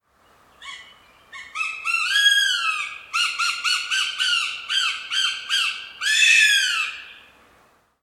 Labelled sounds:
Northern Goshawk (Accipiter gentilis)
- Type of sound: call
- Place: Yttertavle, Umeå, Västerbottens län, Sweden
- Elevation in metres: 10
- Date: 2020-07-07 21:30
- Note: Presumably adult warning call